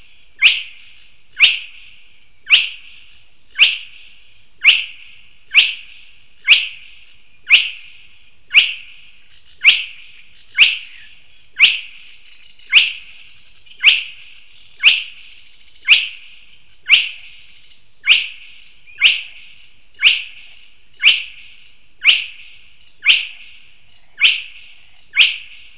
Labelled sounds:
Spotted Crake (Porzana porzana)
- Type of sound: song